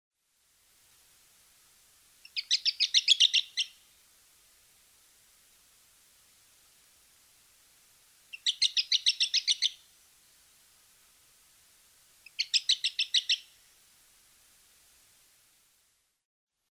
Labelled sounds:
Scale-throated Earthcreeper (Upucerthia dumetaria)
- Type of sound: song
- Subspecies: dumetaria
- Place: Alrededores de El Calafate, Santa Cruz, Argentina